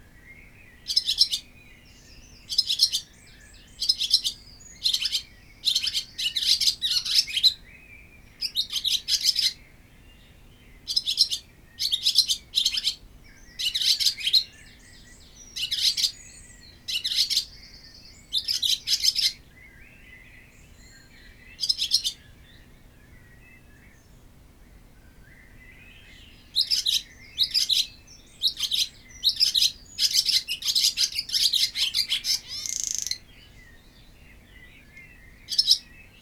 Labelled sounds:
Barn Swallow (Hirundo rustica)
- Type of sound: song